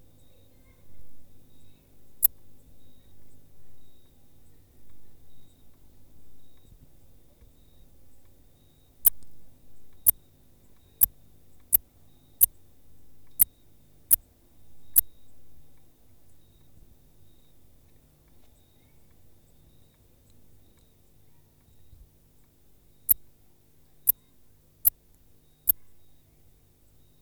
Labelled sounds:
Cyclades Marbled Bush-cricket (Eupholidoptera kykladica)
- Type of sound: calling song
- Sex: male
- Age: adult
- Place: Kikladhes: Andros, north of Vourkoti (24° 52' E, 37° 52' N), coll. K.-G. Heller, M. Volleth, location: loc_HEL03015, Greece
- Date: 2003-08-07
- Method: studio recording
- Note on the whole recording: original filename: EUKY0303.wav, in großem Droso-Plastikröhrchen